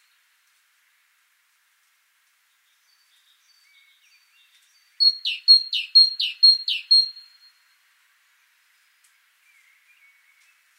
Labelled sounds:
Great Tit (Parus major)
- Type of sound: song